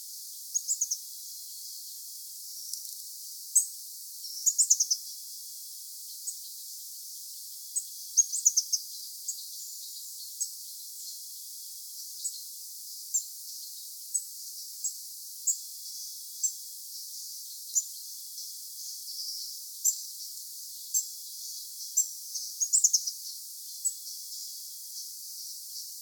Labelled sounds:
African Dusky Flycatcher (Muscicapa adusta)